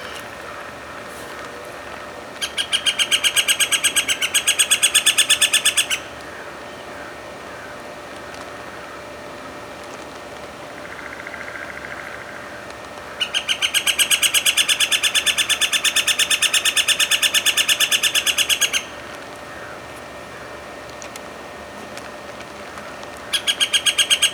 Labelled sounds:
Northern Flicker (Colaptes auratus)
- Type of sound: song